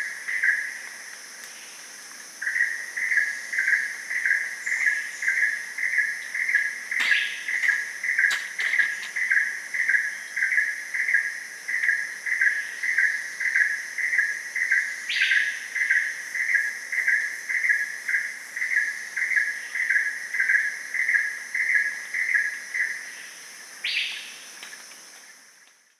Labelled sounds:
Blue-eared Barbet (Psilopogon duvaucelii)
- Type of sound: song